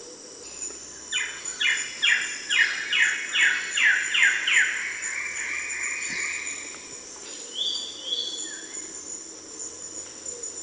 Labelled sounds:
Magnificent Bird-of-paradise (Diphyllodes magnificus)
- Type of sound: call